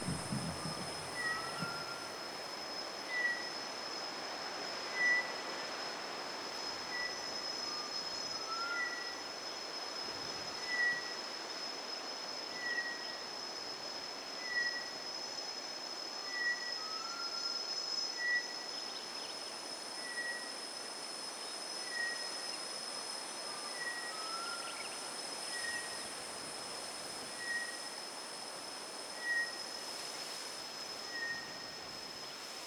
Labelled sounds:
Southern Boubou (Laniarius ferrugineus)
- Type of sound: song
- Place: Port Alfred, Western District, Eastern Cape, South Africa
- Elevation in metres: 20
- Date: 2015-11-26 12:30
- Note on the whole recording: Bird hidden in dense riverine bush Calling continuosly